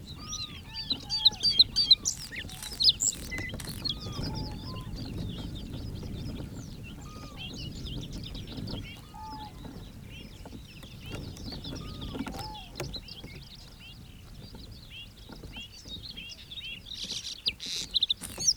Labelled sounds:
Bluethroat (Luscinia svecica)
- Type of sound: song